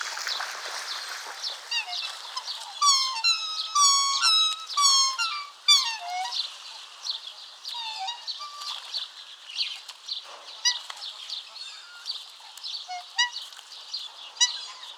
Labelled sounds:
Black Swan (Cygnus atratus)
- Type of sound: call, song
- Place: doñana visitable, sevilla, andalucía, Spain
- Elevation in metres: 0
- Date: 2018-05-27 06:30